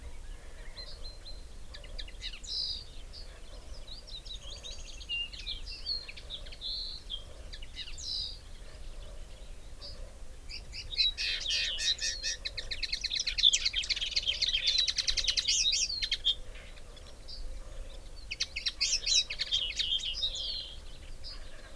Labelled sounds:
Common Linnet (Linaria cannabina)
- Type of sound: song
- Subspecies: cannabina
- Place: Ryedale District (near Weaverthorpe), North Yorkshire, England, United Kingdom
- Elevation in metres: 90
- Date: 2020-05-28 06:55